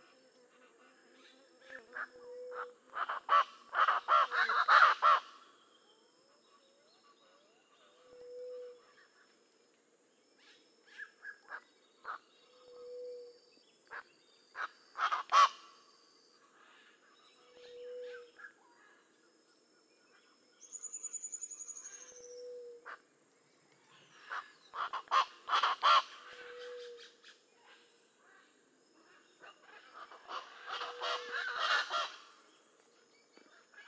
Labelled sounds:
Speckled Chachalaca (Ortalis guttata)